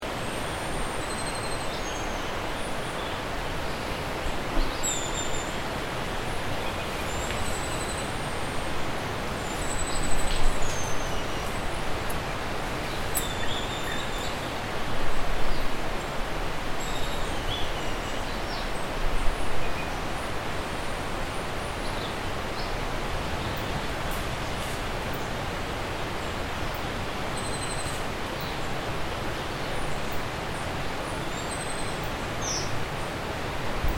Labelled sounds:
Cinnamon Becard (Pachyramphus cinnamomeus)
- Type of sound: call, song
- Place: Liborina, Antioquia, Colombia
- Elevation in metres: 440
- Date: 2017-06-19 16:30
- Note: Same pair as XC414906, but at afternoon, see XC415293 for discussion about the nature of the song